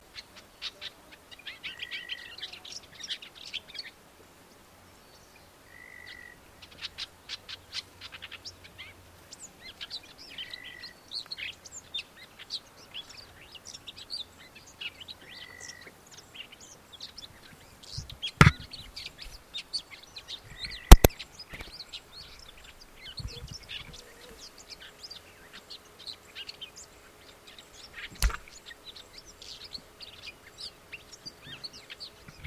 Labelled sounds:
Red-backed Shrike (Lanius collurio)
- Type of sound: song
- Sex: male
- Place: Windhoek, Khomas Region, Namibia
- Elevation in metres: 1700
- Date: 2017-02-25 09:00